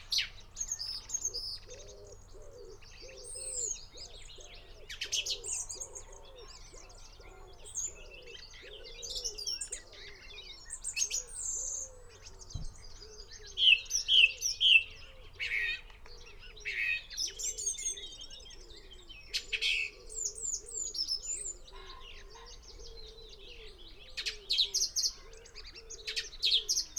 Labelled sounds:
Song Thrush (Turdus philomelos)
- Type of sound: song